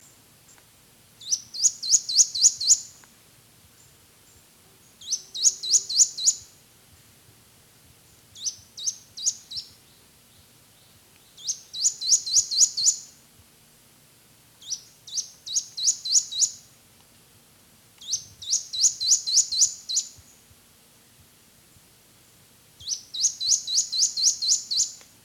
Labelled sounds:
Plain Xenops (Xenops minutus)